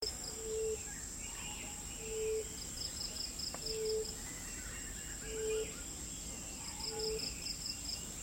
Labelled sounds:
Common Emerald Dove (Chalcophaps indica)
- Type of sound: call
- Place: Bazarghat F.V., Karimganj, Assam, India
- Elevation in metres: 50
- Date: 2015-06-07 06:30
- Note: An owl was seen flying away from the point where the call came from. However, it could not be identified